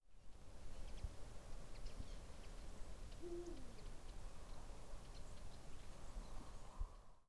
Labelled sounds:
Eurasian Eagle-Owl (Bubo bubo)
- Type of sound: call
- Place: Praia das Furnas, Portugal
- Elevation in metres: 10
- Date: 2022-11-28 17:02